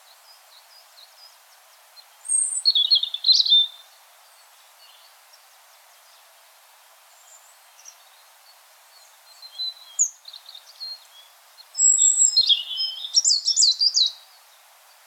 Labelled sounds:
European Robin (Erithacus rubecula)
- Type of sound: song